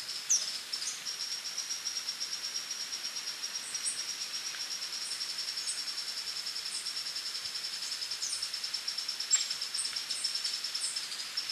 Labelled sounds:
Long-tailed Woodnymph (Thalurania watertonii)
- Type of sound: song